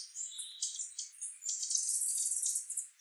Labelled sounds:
Ashy-throated Bush Tanager (Chlorospingus canigularis)
- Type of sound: song
- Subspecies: conspicillatus
- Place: Mindo (near San Carlos), Cantón San Miguel de Los Bancos, Pichincha, Ecuador
- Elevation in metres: 1500
- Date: 2023-08-07 10:30